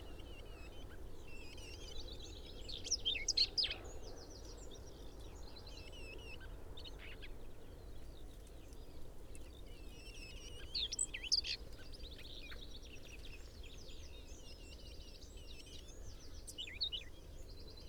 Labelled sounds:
Common Whitethroat (Curruca communis)